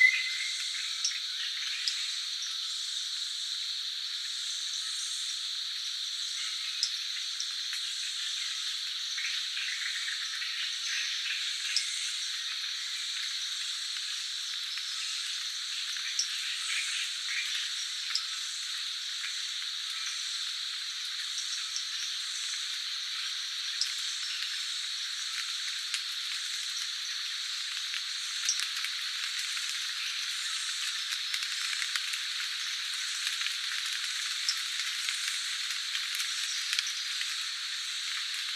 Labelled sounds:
Tanzanian Illadopsis (Illadopsis distans)